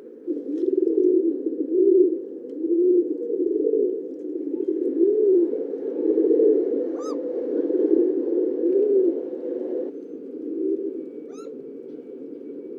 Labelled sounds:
Rock Dove (Columba livia)
- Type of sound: song